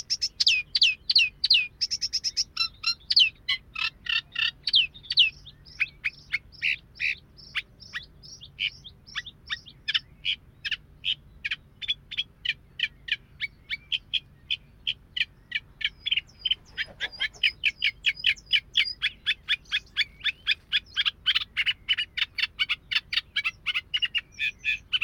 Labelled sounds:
Eurasian Reed Warbler (Acrocephalus scirpaceus)
- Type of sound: song